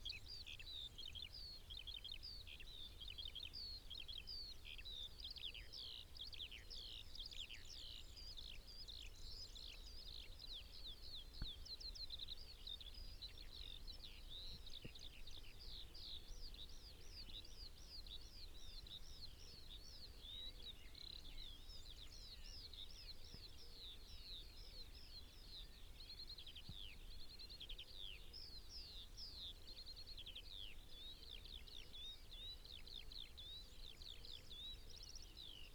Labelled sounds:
Eurasian Skylark (Alauda arvensis)
- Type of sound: song